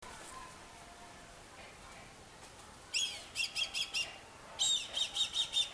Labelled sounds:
Yellow-billed Kite (Milvus aegyptius)
- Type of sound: call, song
- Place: Ethiopia Hotel, Gambella, Ethiopia
- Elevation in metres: 453
- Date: 2010-03-05